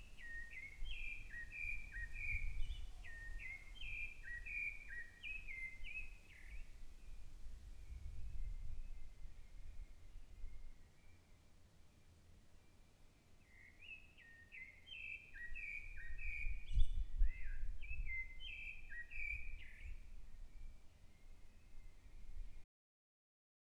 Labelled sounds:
Rufous-bellied Thrush (Turdus rufiventris)
- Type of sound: song